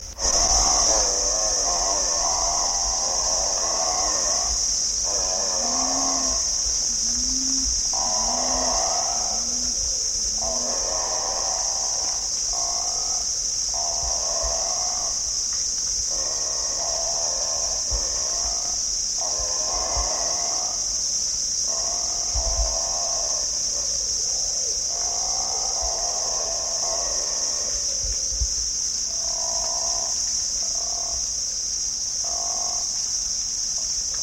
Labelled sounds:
Abbott's Booby (Papasula abbotti)
- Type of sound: call
- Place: Christmas Island, Australia
- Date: 1999-05-14
- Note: Previously published on AVoCet as AV5383. Certainty: 100%. ID determined by: seen. GPS: GeoHack